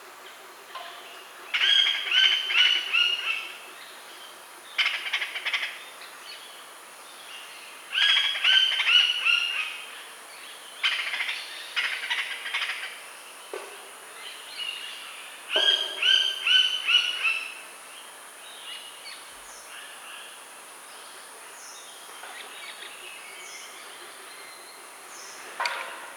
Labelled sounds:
Bay Woodpecker (Blythipicus pyrrhotis)